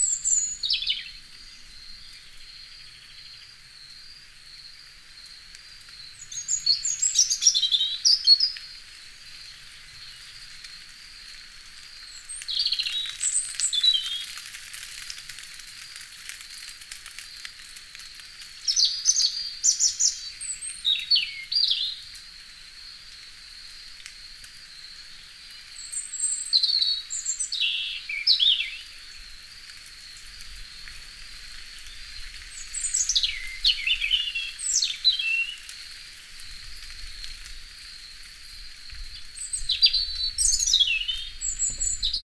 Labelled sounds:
European Robin (Erithacus rubecula)
- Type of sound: song